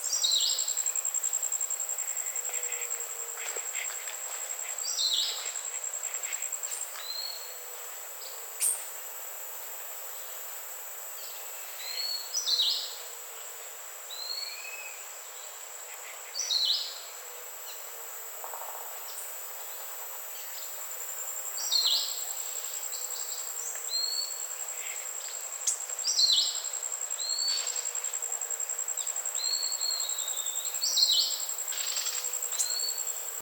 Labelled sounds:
Grey-headed Tanager (Eucometis penicillata)
- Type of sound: song